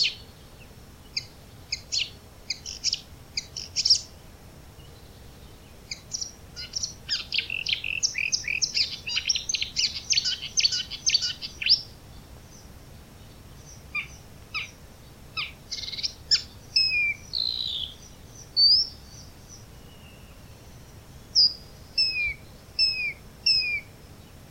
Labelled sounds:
Marsh Warbler (Acrocephalus palustris)
- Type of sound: song